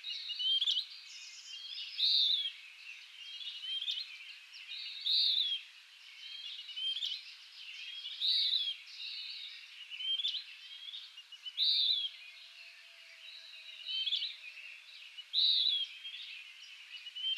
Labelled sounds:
Western Wood Pewee (Contopus sordidulus)
- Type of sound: dawn song